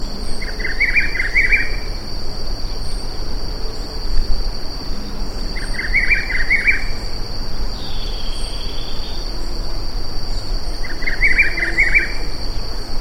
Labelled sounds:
Rufous-browed Peppershrike (Cyclarhis gujanensis)
- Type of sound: song
- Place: Estação Ecológica Mata Preta, Abelardo Luz, Santa Catarina, Brazil
- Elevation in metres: 950
- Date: 2014-02-03 07:30